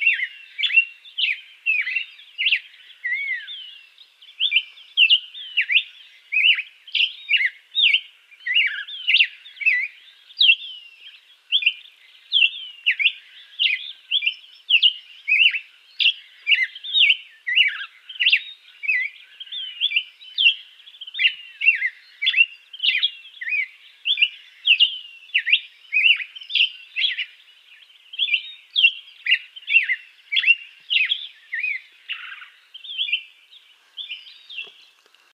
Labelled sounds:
Black-headed Grosbeak (Pheucticus melanocephalus)
- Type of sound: dawn song